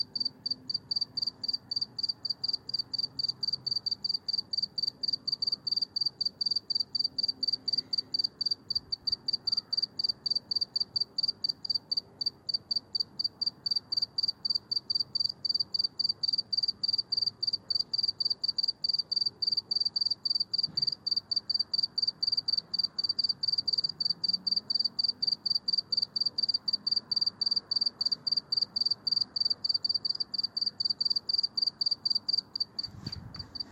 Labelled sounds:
Two-spotted Cricket (Gryllus bimaculatus)
- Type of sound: song
- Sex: male
- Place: Lockwood Reservoir, Tottenham, London, United Kingdom
- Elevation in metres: 10
- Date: 2018-07-24 22:30
- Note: Presumed escape, but I have noticed an increasing number in the London area recently, usually during long periods of hot and humid weather, heatwaves. I originally thought they were House Cricket